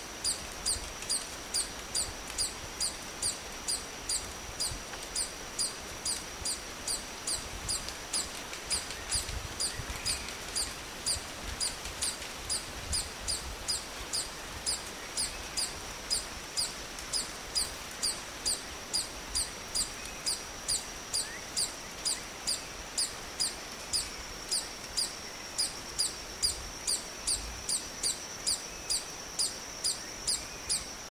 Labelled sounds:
Pirre Hummingbird (Goldmania bella)
- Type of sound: call